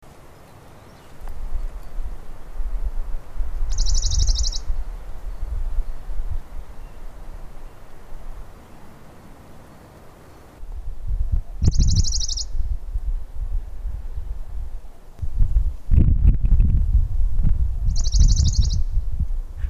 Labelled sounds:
Western Bonelli's Warbler (Phylloscopus bonelli)
- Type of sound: song
- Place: Eyragues, France
- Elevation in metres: 100
- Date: 2011-04-02 14:00